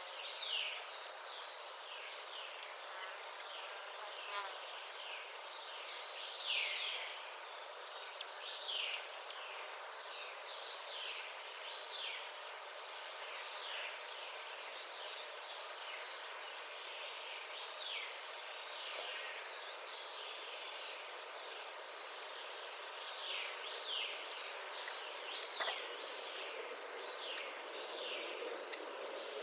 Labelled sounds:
Rufous-faced Warbler (Abroscopus albogularis)
- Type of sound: song